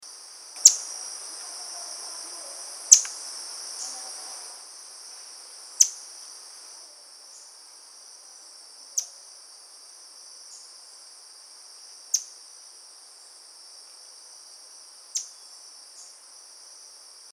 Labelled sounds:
Pygmy Cupwing (Pnoepyga pusilla)
- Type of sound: call
- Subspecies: rufa
- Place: Java, Cibodas NP, between the waterfall and Botanic Gardens, Indonesia
- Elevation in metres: 1400
- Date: 2012-11-07 10:14